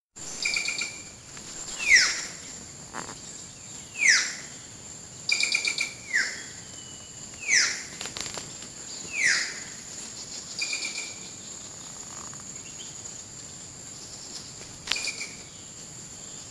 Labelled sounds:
Cayenne Jay (Cyanocorax cayanus)
- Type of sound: song
- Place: Porto Grande, Porto Grande, Amapá, Brazil
- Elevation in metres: 70
- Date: 2016-02-15 08:30
- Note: O som foi somente amplificado. A espécies foi gravada em mata de terra firme, bioma amazônico